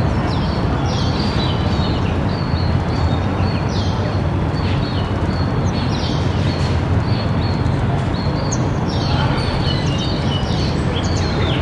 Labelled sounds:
Grey Wagtail (Motacilla cinerea)
- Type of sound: call